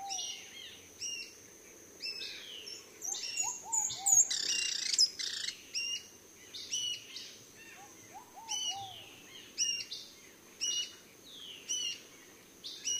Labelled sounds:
Speckled Spinetail (Cranioleuca gutturata)